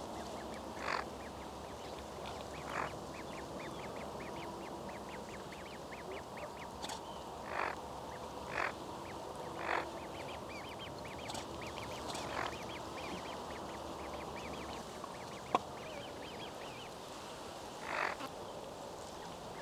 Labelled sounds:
Eurasian Wigeon (Mareca penelope)
- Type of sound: call